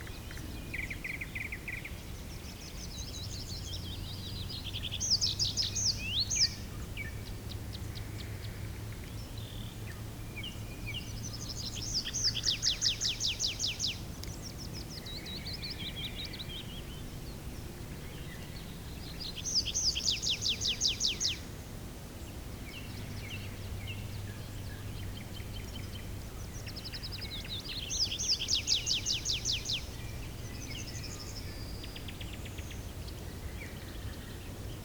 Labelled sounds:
Tree Pipit (Anthus trivialis)
- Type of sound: song